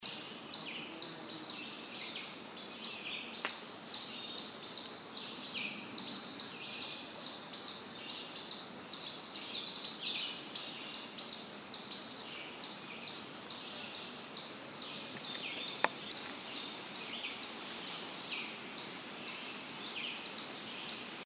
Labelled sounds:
Least Flycatcher (Empidonax minimus)
- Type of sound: song
- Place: Hector, Schuyler County, New York, United States
- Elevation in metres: 550
- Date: 2018-06-17 12:00